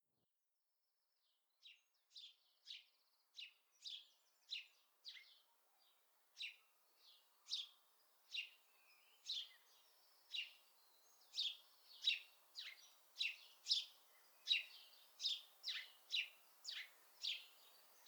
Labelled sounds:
House Sparrow (Passer domesticus)
- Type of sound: song
- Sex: female, male
- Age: adult
- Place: Ida Gerhard, Netherlands
- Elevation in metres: 10
- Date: 2020-03-20 06:28